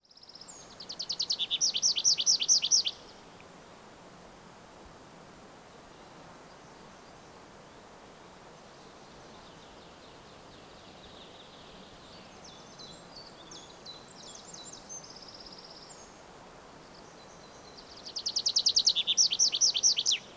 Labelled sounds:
Tree Pipit (Anthus trivialis)
- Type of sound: song
- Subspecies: trivialis
- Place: Le Malzieu-Forain, Lozère, Languedoc-Roussillon Midi-Pyrénées, France
- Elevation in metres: 1200
- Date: 2016-06-24 18:35
- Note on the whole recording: Same bird as XC333153